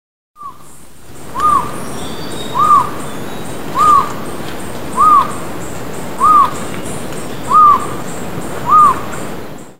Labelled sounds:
Buff-fronted Quail-Dove (Zentrygon costaricensis)
- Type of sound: song
- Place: Monte Verde Cloud Forest Reserve, Costa Rica
- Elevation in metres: 1700
- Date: 2016-07-03 08:00